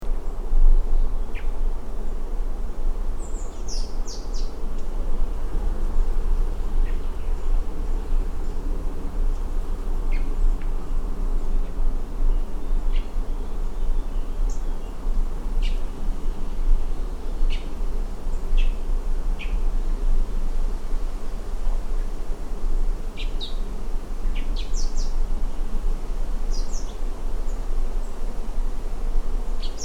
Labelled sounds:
Common Blackbird (Turdus merula)
- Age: juvenile
- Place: Fürstenfeldbruck (near Hattenhofen), Oberbayern, Bayern, Germany
- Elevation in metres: 550
- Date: 2021-06-28 12:00
- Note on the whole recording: This was near a small pond. The bird was sitting in the thick bushes, so I couldn't see it. Could it just be a blackbird or a mistle thrush singing in a relaxed way? Once again, I would appreciate your help...Lg Mathias Edit: Danke für die Bestimmung, daß es sich um eine juvenile Amsel handelt... Edit: Thank you for determining that it is a juvenile blackbird